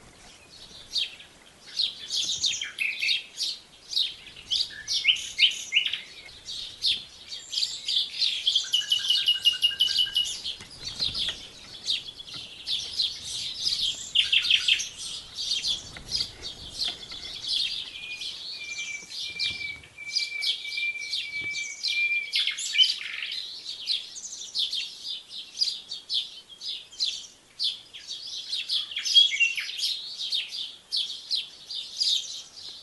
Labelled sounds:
House Sparrow (Passer domesticus)